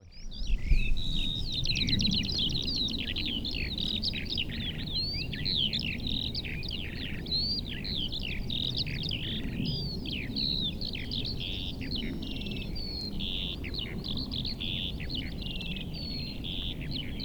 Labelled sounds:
Eurasian Skylark (Alauda arvensis)
- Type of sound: song
- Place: Tarnowa Łąka - Fields, leszczyński, Greater Poland Voivodeship, Poland
- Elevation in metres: 80
- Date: 2022-04-19 8:23